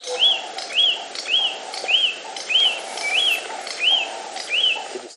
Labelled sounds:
Black-backed Puffback (Dryoscopus cubla)
- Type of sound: call
- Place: Kolwezi, Katanga, Congo (Democratic Republic)
- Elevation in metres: 1500
- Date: 2018-03-31 08:30
- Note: Perched in tree 2 m above ground, in a small grove surrounded by second growth miombo scrubland. Bird was seen, then flew out of sight and started calling